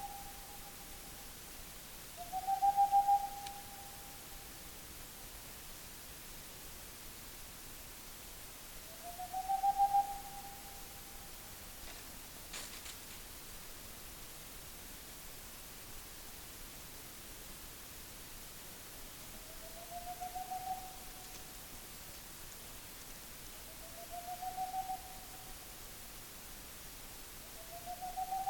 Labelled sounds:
Boreal Owl (Aegolius funereus)
- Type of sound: song